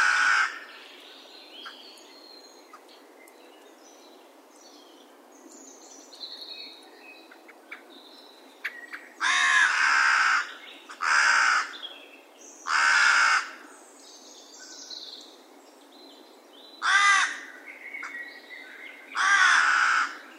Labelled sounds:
Carrion Crow (Corvus corone)
- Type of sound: call